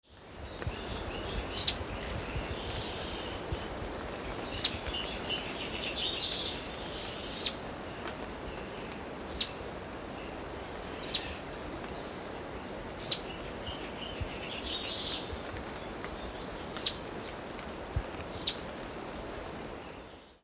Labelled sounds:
Ochre-cheeked Spinetail (Synallaxis scutata)
- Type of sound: call
- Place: Argentina Jujuy: 1 km N PN Calilegua: Bananal, Argentina
- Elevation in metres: 600
- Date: 2000-02-20 07:30